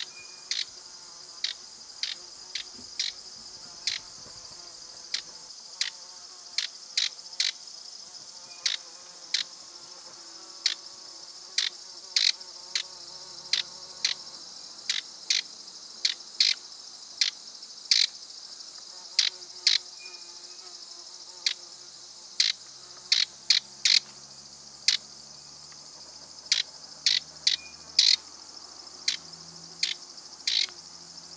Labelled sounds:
Sunda Bush Warbler (Horornis vulcanius)
- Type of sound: call